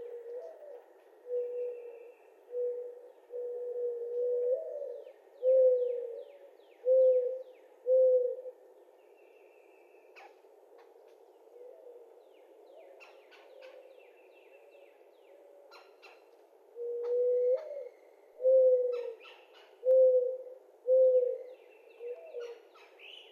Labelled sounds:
Mourning Dove (Zenaida macroura)
- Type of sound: song